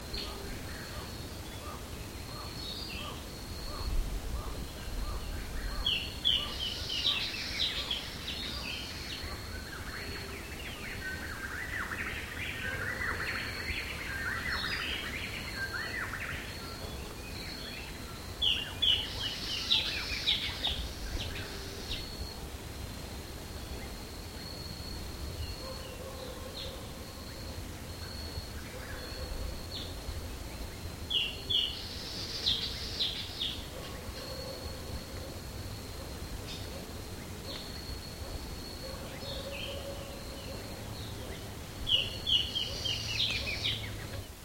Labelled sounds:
Klages's Antbird (Drymophila klagesi)
- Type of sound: song
- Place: Ocaña, Agua de la Virgen, Cerro de la virgen, Norte de Santander, Colombia
- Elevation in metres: 1600
- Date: 2005-07-29 6:55